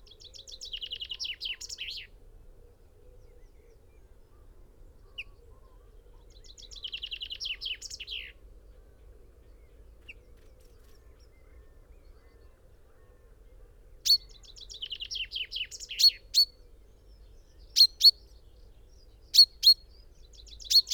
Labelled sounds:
Common Chaffinch (Fringilla coelebs)